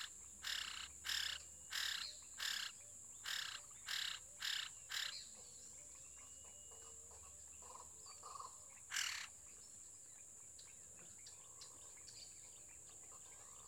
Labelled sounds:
Black-capped Donacobius (Donacobius atricapilla)